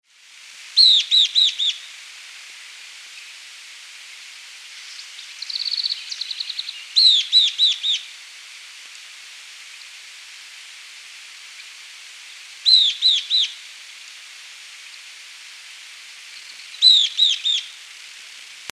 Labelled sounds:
Euler's Flycatcher (Lathrotriccus euleri)
- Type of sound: song
- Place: PP Pampa del Indio, Chaco, Argentina
- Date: 2004-09-04